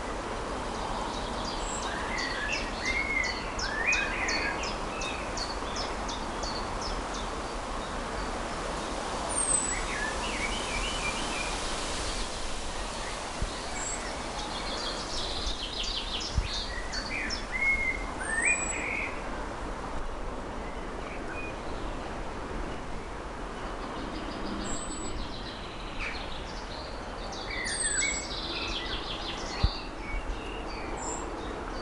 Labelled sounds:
Common Blackbird (Turdus merula)